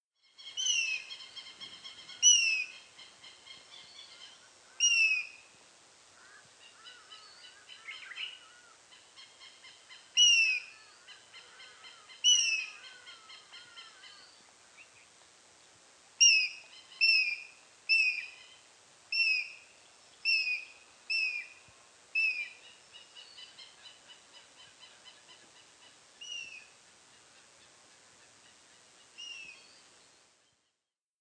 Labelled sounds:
African Grey Hornbill (Lophoceros nasutus)
- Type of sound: call, flight call
- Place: Nambwa Campsite / Island, Zambezi Region, Namibia
- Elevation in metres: 950
- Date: 1999-12-10 08:00
- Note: Calls of a single bird (same individual as in XC460848) perched in a large tree in riparian forest. Flight calls from just after 0:16, as the bird flies away. Original recording analogue; converted to digital. Recording modified slightly, using high pass and low pass filtering, as well as slight amplification